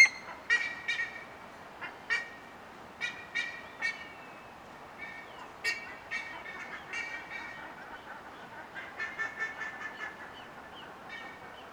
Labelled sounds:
Black-faced Ibis (Theristicus melanopis)